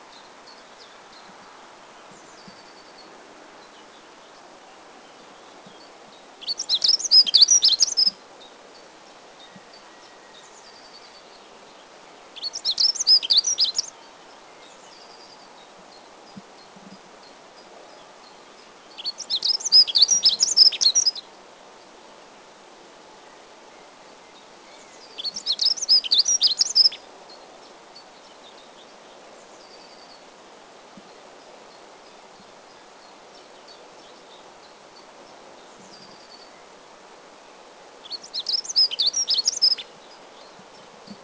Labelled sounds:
Dunnock (Prunella modularis)
- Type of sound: song